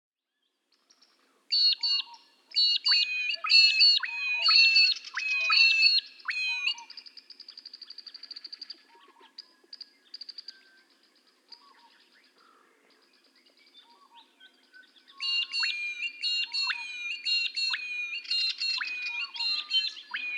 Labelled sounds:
Magpie-lark (Grallina cyanoleuca)
- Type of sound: song
- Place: Mount Wood Homestead area, Sturt NP, New South Wales, Australia
- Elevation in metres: 130
- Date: 2020-08-28 07:30